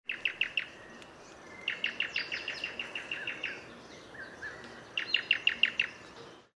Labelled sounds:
Rudd's Apalis (Apalis ruddi)
- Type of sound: song
- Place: St Lucia area, Kwazulu-Natal, South Africa
- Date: 2014-11-02 08:00